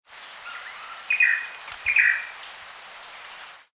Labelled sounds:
Blue-backed Manakin (Chiroxiphia pareola)